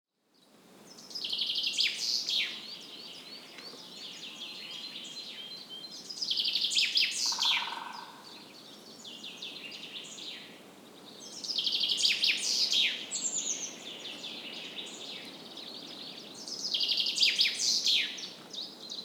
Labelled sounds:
Common Chaffinch (Fringilla coelebs)
- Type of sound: song
- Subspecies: transcaspia
- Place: Darkesh, Maneh Va Samalqan, North Khorasan Province, Iran
- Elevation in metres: 1600
- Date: 2022-04-30 11:50